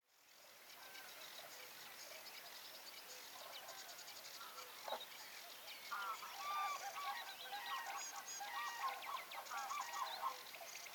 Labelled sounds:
Common Crane (Grus grus)
- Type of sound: call
- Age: adult
- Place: Skåraviken, Nyköping Municipality, Södermanlands län, Sweden
- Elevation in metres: 20
- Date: 2022-06-07